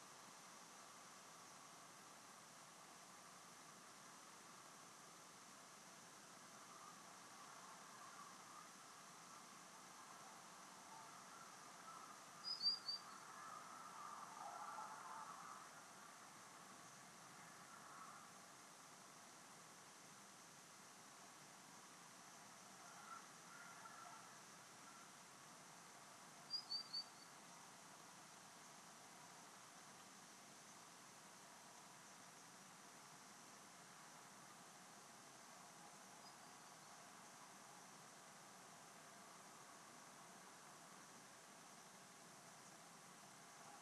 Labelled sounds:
Common Sandpiper (Actitis hypoleucos)
- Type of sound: nocturnal flight call